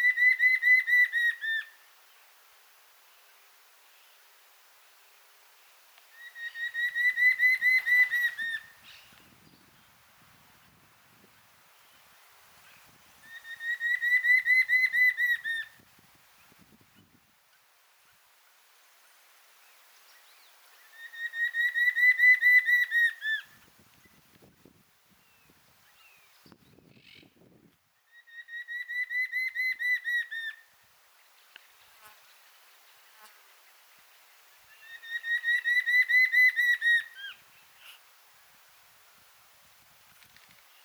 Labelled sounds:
Red-billed Scythebill (Campylorhamphus trochilirostris)
- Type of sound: call